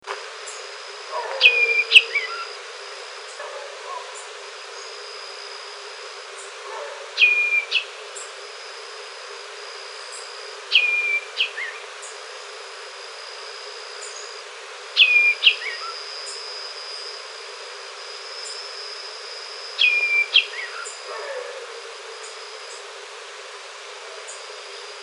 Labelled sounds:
Sooty-headed Wren (Pheugopedius spadix)
- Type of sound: call
- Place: El Descanso, km55, Valle de Anchicaya, Colombia
- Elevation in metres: 1300
- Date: 2017-09-16 16:13
- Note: One bird moved close after pb some 5min ago